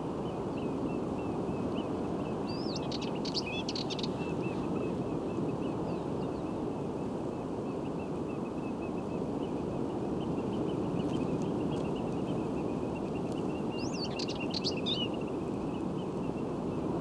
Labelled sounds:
Sardinian Warbler (Curruca melanocephala)